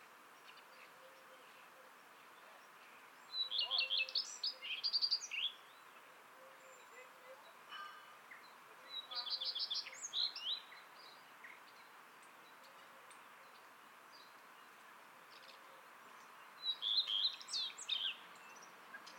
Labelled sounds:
Common Redstart (Phoenicurus phoenicurus)
- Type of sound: song